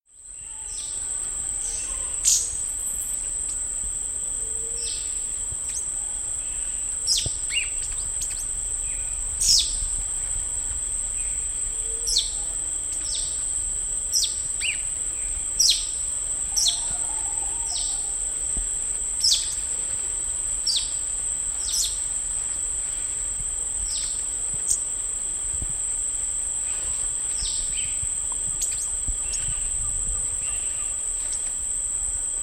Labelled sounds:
Yellow-green Grosbeak (Caryothraustes canadensis)
- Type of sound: call, song
- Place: La Escalera, Bolívar, Venezuela
- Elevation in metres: 1400
- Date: 2015-02-01 00:00